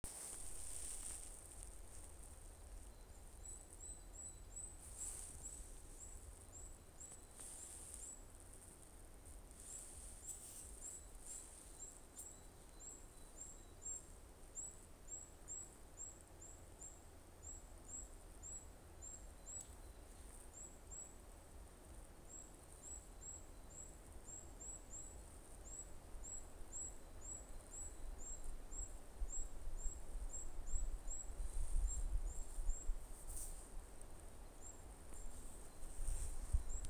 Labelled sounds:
Goldcrest (Regulus regulus)
- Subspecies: regulus
- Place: Botkyrka, Botkyrka Municipality, Stockholm County, Sweden
- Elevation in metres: 70
- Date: 2024-03-11 09:11